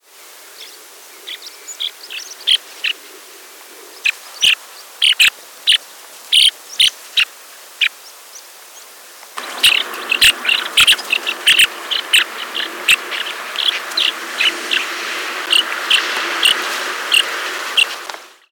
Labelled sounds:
Pectoral Sandpiper (Calidris melanotos)
- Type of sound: call
- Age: juvenile
- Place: Tacumshin Lake (East End), County Wexford, Ireland
- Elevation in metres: 0
- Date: 2021-09-18 14:00
- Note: Lone bird in flight then two birds calling in flight within a small group of Dunlin